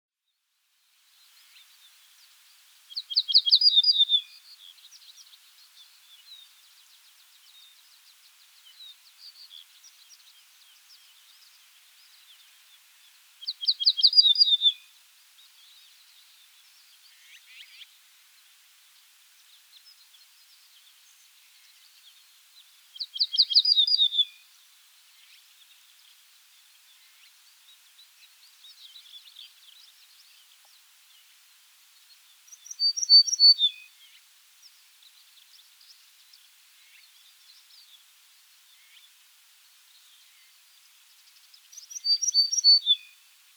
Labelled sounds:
Ortolan Bunting (Emberiza hortulana)
- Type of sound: song
- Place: Berel, Altai, Kazakhstan
- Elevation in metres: 1200
- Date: 2013-07-04 12:00